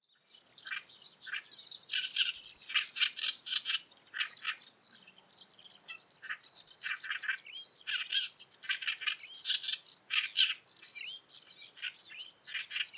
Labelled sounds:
Oriental Reed Warbler (Acrocephalus orientalis)
- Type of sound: song
- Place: That Luang lake & fields, Vientiane Prefecture, Laos
- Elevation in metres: 160
- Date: 2021-04-24 08:30
- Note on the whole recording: Same as XC642818